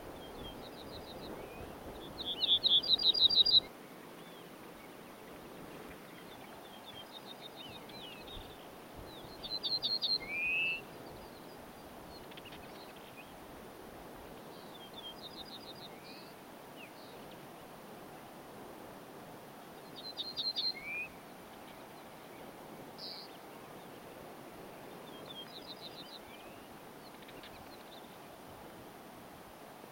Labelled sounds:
Ortolan Bunting (Emberiza hortulana)
- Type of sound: song
- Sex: male
- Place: La Salle-les-Alpes, Hautes-Alpes, Provence-Alpes-Côte d'Azur, France
- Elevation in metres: 2300
- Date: 2019-06-26 08:00